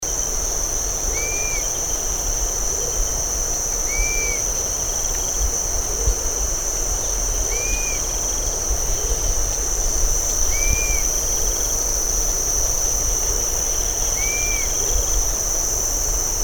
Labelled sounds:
Dusky-capped Flycatcher (Myiarchus tuberculifer)
- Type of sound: call
- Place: El Ceibo Station, Braulio Carrillo National Park, Costa Rica
- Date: 2009-06-12